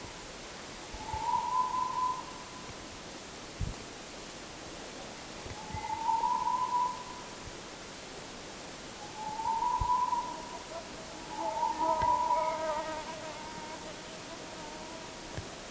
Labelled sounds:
Boreal Owl (Aegolius funereus)
- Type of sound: song
- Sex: male
- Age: adult
- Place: Grävenberget, Dalarnas län, Sweden
- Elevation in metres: 340
- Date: 2020-05-31 22:30
- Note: HP-filtered 200 Hz 12 dB/oct